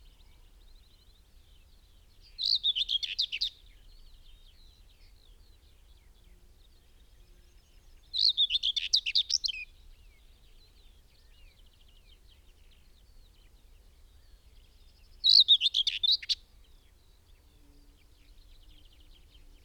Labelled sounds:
Common Whitethroat (Curruca communis)
- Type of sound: song
- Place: Ryedale District (near Helperthorpe), North Yorkshire, England, United Kingdom
- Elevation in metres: 80
- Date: 2014-05-31 07:21